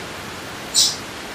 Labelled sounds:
Rufous Gnateater (Conopophaga lineata)
- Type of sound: call
- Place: Sede Ornithos, Morretes, Paraná, Brazil
- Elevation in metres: 20
- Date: 2019-04-17 9:54